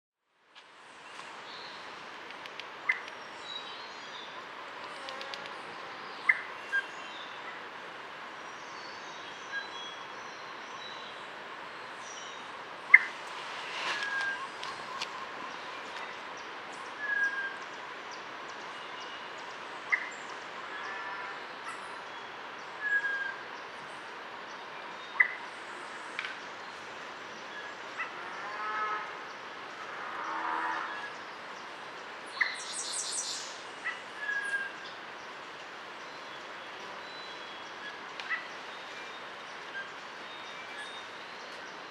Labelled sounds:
Golden-browed Chlorophonia (Chlorophonia callophrys)